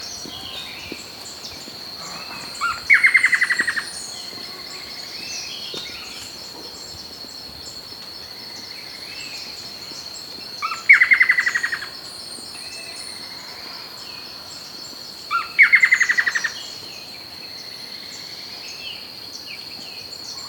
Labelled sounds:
Blackish Antbird (Cercomacroides nigrescens)
- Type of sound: song
- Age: adult
- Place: Plataforma, San Martin, Peru
- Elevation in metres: 1600
- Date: 2013-06-26 06:30